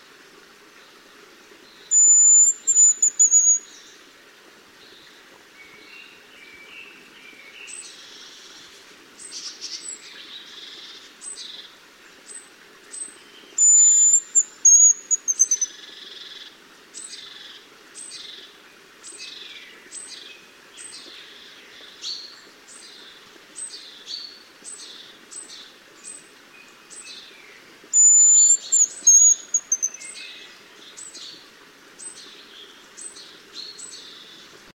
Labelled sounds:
Hazel Grouse (Tetrastes bonasia)
- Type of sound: song